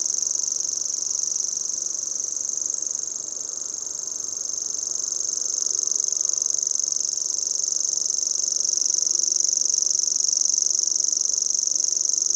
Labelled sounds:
Common Grasshopper Warbler (Locustella naevia)
- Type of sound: song